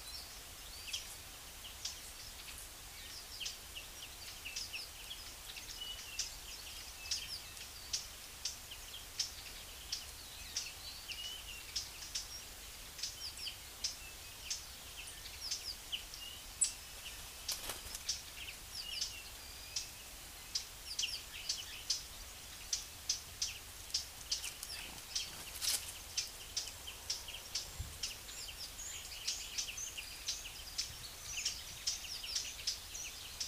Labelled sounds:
Eurasian Blackcap (Sylvia atricapilla)
- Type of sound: call